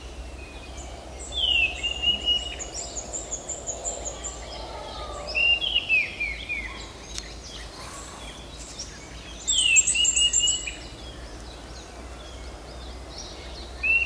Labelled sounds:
Orange-sided Thrush (Geokichla peronii)
- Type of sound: song
- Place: camplong Timor, Indonesia
- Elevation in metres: 110
- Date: 2015-09-30 08:30